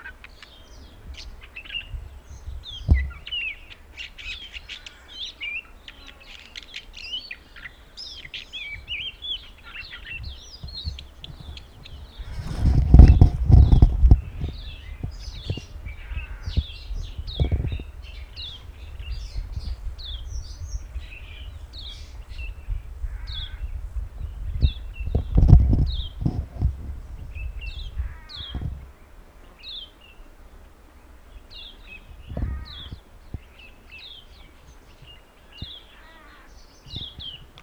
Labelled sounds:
Mocking Cliff Chat (Thamnolaea cinnamomeiventris)
- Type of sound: call